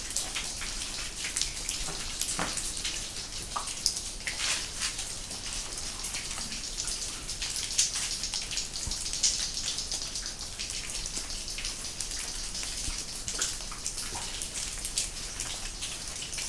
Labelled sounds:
White-rumped Swiftlet (Aerodramus spodiopygius)
- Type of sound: echolocation clicks